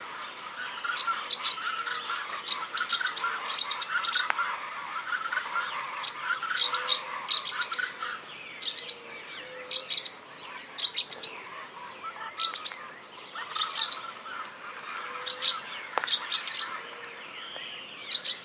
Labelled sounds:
Green-rumped Parrotlet (Forpus passerinus)
- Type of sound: call
- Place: near Arnos Vale, Tobago, Trinidad & Tobago
- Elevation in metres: 30
- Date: 2013-05-08 06:30